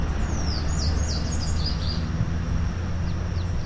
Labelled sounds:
Choco Brushfinch (Atlapetes crassus)
- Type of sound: song
- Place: Corona de Oro Road, Molleturo, Cuenca, Azuay, Ecuador
- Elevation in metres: 1100
- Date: 2020-02-13 08:47